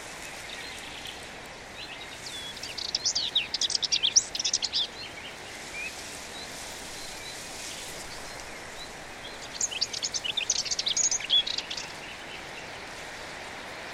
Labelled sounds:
Eastern Subalpine Warbler (Curruca cantillans)
- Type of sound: song